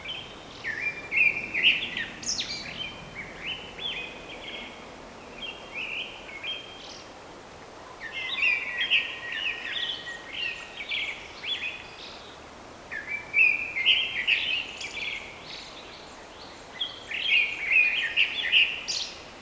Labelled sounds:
Grey-backed Thrush (Turdus hortulorum)